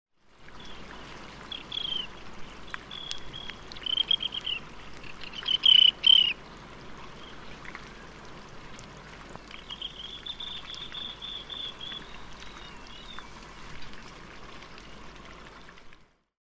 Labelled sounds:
Greater Sand Plover (Charadrius leschenaultii)
- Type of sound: call
- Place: Filim, Al Wusta Governorate, Oman
- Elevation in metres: 0
- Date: 2023-01-19 17:00